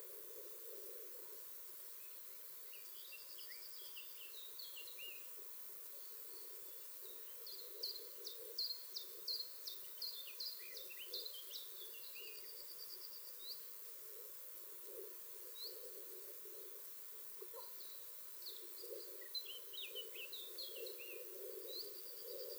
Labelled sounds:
Common Chiffchaff (Phylloscopus collybita)